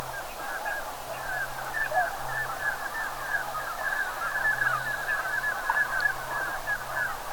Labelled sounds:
Common Scoter (Melanitta nigra)
- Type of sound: call
- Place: Matsalu, Lääneranna Parish, Lääne maakond, Estonia
- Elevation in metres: 0
- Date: 2017-05-11 23:30
- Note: High pass filter and amplification applied to the original file